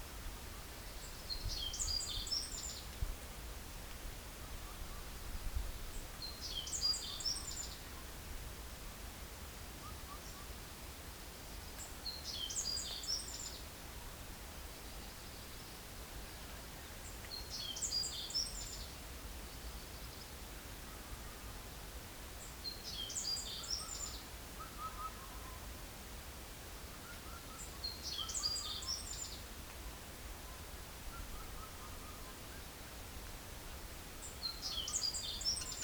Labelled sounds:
Black-faced Bunting (Emberiza spodocephala)